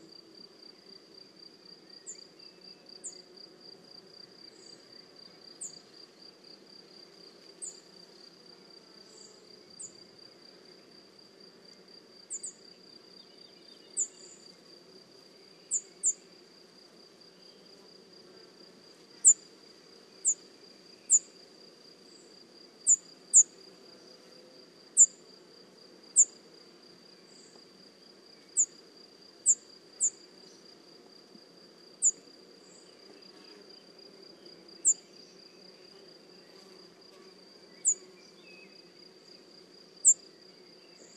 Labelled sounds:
Cirl Bunting (Emberiza cirlus)
- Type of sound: call